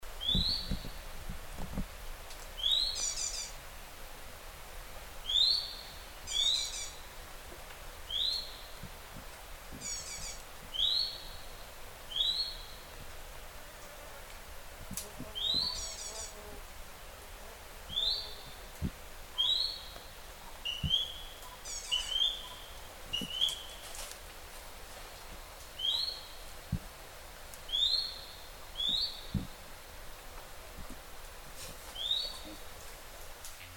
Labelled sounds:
Indochinese Green Magpie (Cissa hypoleuca)
- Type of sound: song
- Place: Longheng Village, Chongzuo, Guangxi, China
- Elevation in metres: 180
- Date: 2021-10-25 13:30